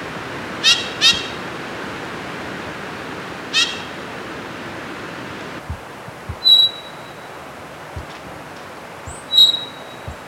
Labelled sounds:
Black-collared Jay (Cyanolyca armillata)
- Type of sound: call